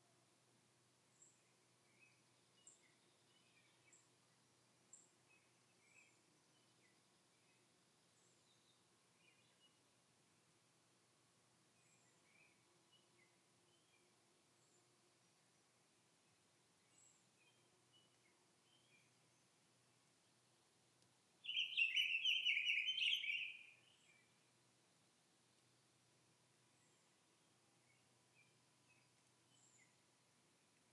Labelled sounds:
Pine Grosbeak (Pinicola enucleator)